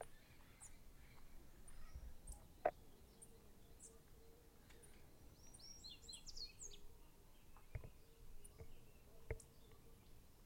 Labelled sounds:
Yellow-bellied Seedeater (Sporophila nigricollis)
- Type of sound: subsong
- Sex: male
- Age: adult
- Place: Trinidad, Tunapuna/Piarco Regional Corporation, Trinidad & Tobago
- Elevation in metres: 200
- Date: 2020-10-24 16:30
- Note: Short sub song then recorder walked towards bird, bird seen then it flew with short song in flight, flight song uploaded in separate observation